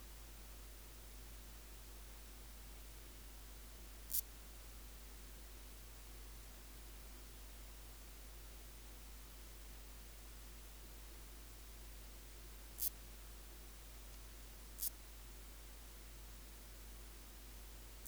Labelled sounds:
Bei-Bienko's Bush-cricket (Yersinella beybienkoi)
- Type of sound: calling song